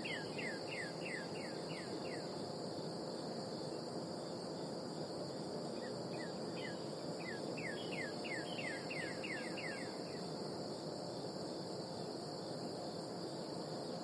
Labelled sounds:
Northern Cardinal (Cardinalis cardinalis)